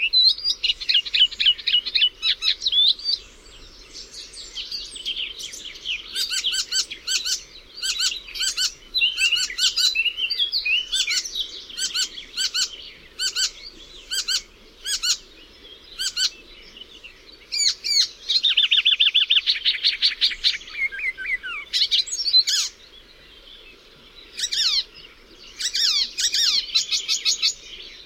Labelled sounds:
Icterine Warbler (Hippolais icterina)
- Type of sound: song